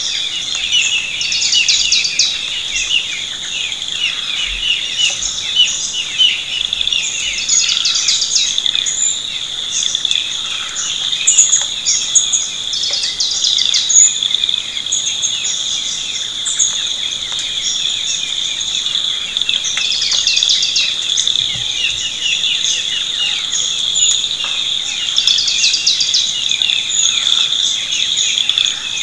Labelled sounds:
Solomons Robin (Petroica polymorpha)
- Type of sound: song
- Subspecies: septentrionalis
- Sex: male
- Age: adult
- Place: Mt. Balbi, Autonomous Region of Bougainville, Papua New Guinea
- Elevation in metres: 1981
- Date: 2022-11-07 06:58